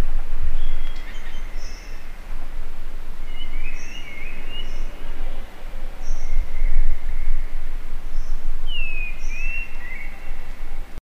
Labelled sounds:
Long-billed Thrush (Zoothera monticola)
- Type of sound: song